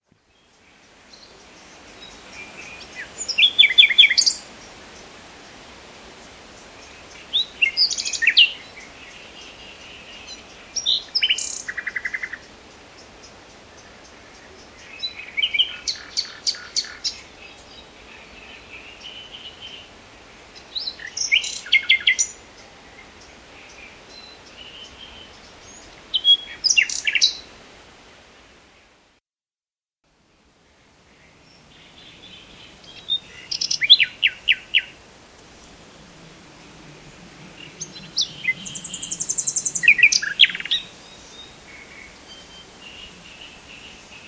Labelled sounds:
Common Nightingale (Luscinia megarhynchos)
- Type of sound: song
- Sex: male
- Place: Gmina Czernica, wrocławski, Lower Silesian Voivodeship, Poland
- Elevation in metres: 130
- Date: 2014-05-06 13:30
- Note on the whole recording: Habitat: pond